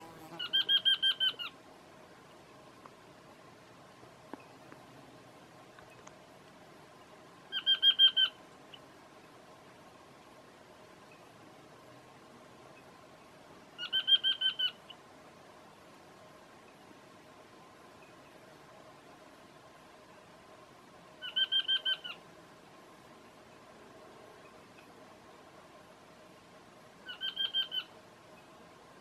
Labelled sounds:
Paramo Tapaculo (Scytalopus opacus)
- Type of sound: call
- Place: Paramo Bordoncillo Santiago, Putumayo, Colombia
- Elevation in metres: 3400
- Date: 2016-01-14 09:30